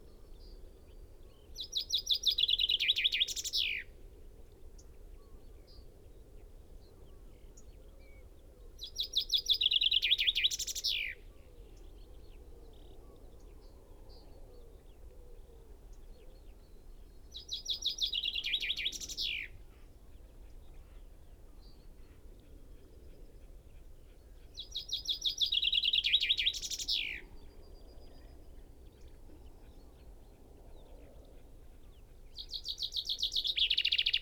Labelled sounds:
Common Chaffinch (Fringilla coelebs)
- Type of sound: song